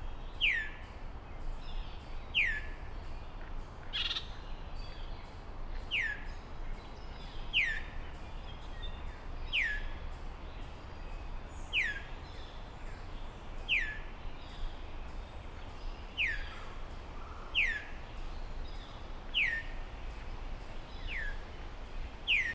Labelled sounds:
Veery (Catharus fuscescens)
- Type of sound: call